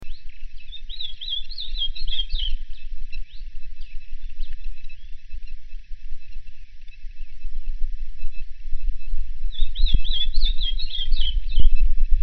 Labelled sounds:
Ultramarine Grosbeak (Cyanoloxia brissonii)
- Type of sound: song
- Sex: male
- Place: Água Clara, Mato Grosso do Sul, Brazil
- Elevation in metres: 320
- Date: 2011-11-23 11:00
- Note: FNJV 29514 - Casa da Floresta